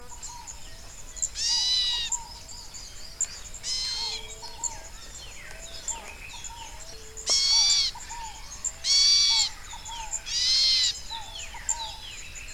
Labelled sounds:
Tropical Gnatcatcher (Polioptila plumbea)
- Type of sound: call
- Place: Peninsula de Araya, Sucre, Venezuela
- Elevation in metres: 0
- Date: 2003-07-28 07:00
- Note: ID certainty 100%. (Archiv. tape 172 side B track 22 seq. A)